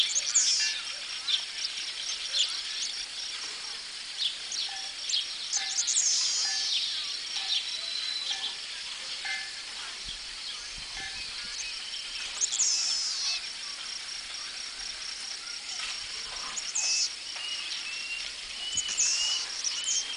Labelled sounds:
Yellowish Pipit (Anthus lutescens)
- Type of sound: song
- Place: Doutor Pedrinho, Santa Catarina, Brazil
- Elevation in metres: 550
- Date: 2012-06-15 10:32